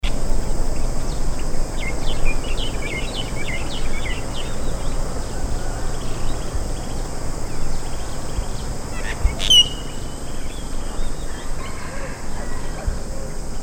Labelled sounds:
Vinous-breasted Starling (Acridotheres burmannicus)
- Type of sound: call, song
- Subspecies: leucocephalus
- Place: Seima Biodiversity Conservation Area - ONP Trail, Cambodia
- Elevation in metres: 140
- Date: 2012-03-20 09:55
- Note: Singing from the top of small bush near the edge of the forest in recently opened land. same bird as on XC100431